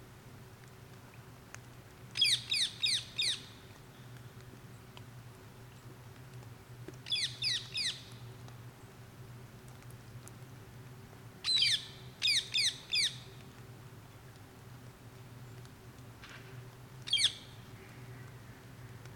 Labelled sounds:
Rose-ringed Parakeet (Psittacula krameri)